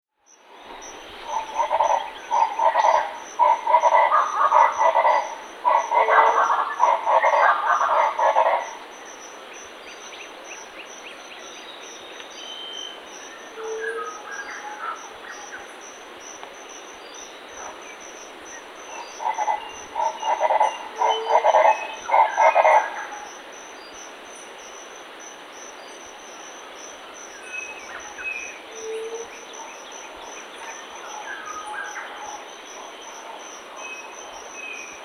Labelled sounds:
Colombian Chachalaca (Ortalis columbiana)
- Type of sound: song
- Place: RNA El Paujil, Santander, Colombia
- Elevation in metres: 310
- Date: 2011-02-03 07:00